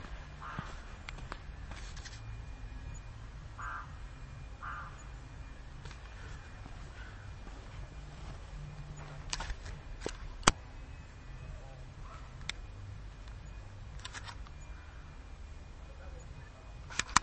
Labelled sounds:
Rook (Corvus frugilegus)
- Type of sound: call
- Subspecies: frugilegus
- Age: adult
- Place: Gmina Kęty (near Kęty), Powiat oświęcimski, Małopolskie, Poland
- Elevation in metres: 280
- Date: 2021-02-24 14:08